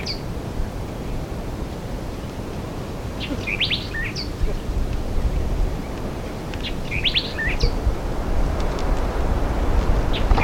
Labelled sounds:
White-eyed Vireo (Vireo griseus)
- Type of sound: song